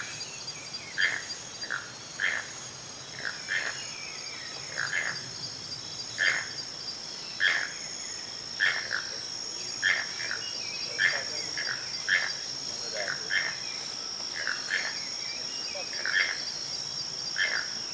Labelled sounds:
Citron-throated Toucan (Ramphastos citreolaemus)
- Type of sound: song